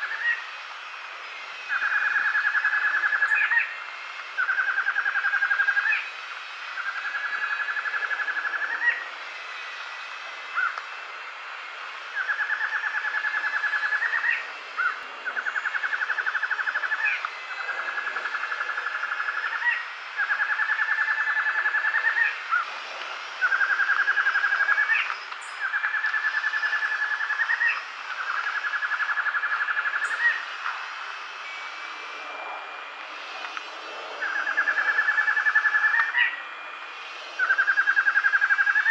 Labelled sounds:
Black-crowned Antshrike (Thamnophilus atrinucha)
- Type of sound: song